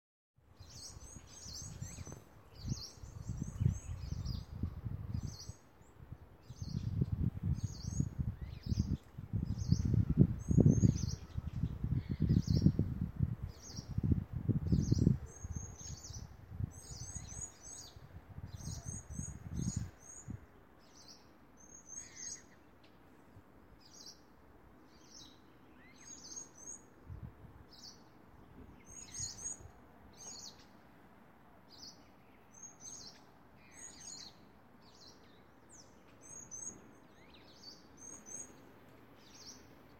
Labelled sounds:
Red-cheeked Cordon-bleu (Uraeginthus bengalus)
- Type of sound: song
- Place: Nairobi, Nairobi County, Kenya
- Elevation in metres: 1800
- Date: 2017-06-19 14:21
- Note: A number of red-cheeked cordon bleu's feeding off the ground and flitting around